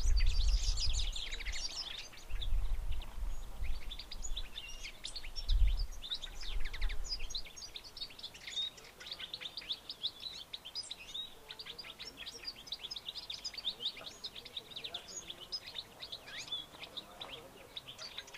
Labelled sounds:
European Goldfinch (Carduelis carduelis)